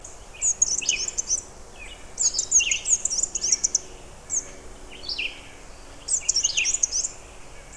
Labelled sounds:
Blue-grey Gnatcatcher (Polioptila caerulea)